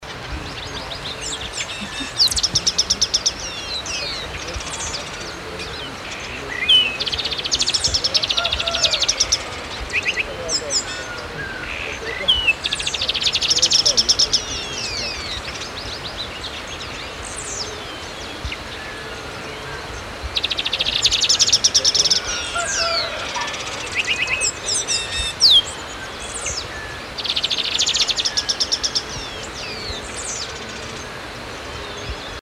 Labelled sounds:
Black-and-white Seedeater (Sporophila luctuosa)
- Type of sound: song
- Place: Azuay: upper Yunguilla Valley, Ecuador
- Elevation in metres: 1650
- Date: 2003-03-31